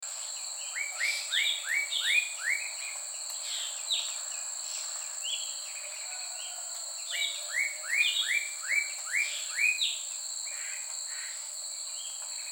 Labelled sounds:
White-bellied Drongo (Dicrurus caerulescens)
- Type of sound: call, song
- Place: Aldona, North Goa, Goa, India
- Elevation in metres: 0
- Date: 2012-09-04 08:43